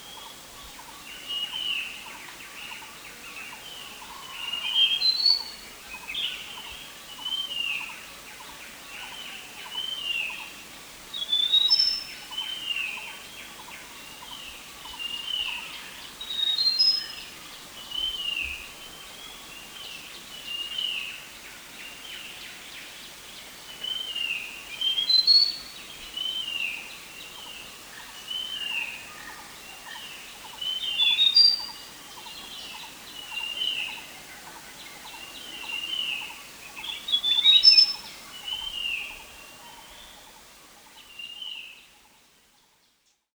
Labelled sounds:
Yellow-bellied Warbler (Abroscopus superciliaris)
- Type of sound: song